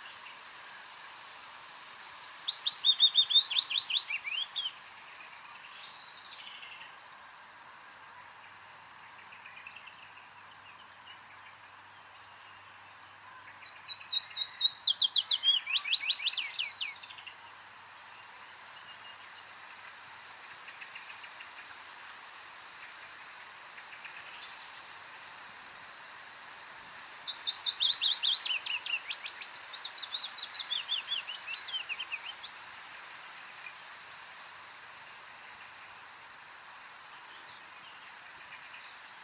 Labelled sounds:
Willow Warbler (Phylloscopus trochilus)
- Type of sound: song